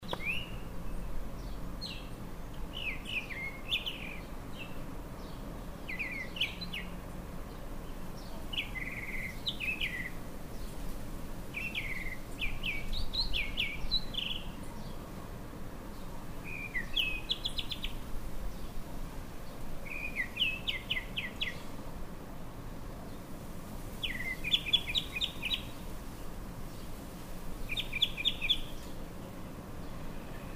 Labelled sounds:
Tropical Mockingbird (Mimus gilvus)
- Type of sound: song
- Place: Condomínio Veredas Piatã, Salvador, Bahia, Brazil
- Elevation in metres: 0
- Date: 2015-09-02 11:30
- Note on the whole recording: Bird singing from wires, with a conspecific, presumably its mate, close by (<1 m away). Edirol R-09 with no external microphone